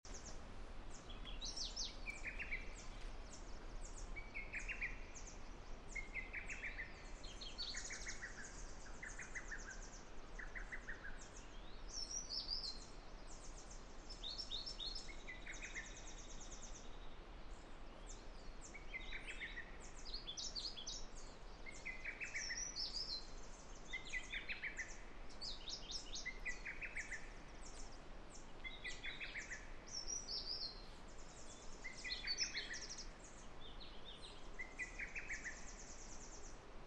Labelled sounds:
Lesser Cuckoo (Cuculus poliocephalus)
- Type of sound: song
- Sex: male
- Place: Hailuogou, Gongga Shan, Sichuan Sheng, China
- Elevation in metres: 2500
- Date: 2016-06-06 14:00
- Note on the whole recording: Male singing from atop a 25+ m-tall conifer